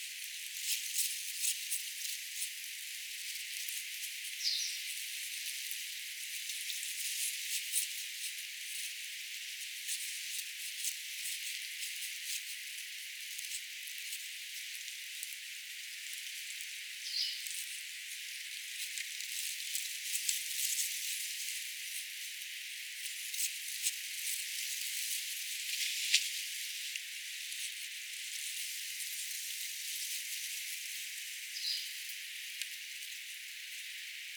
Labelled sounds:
White Wagtail (Motacilla alba)
- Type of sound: call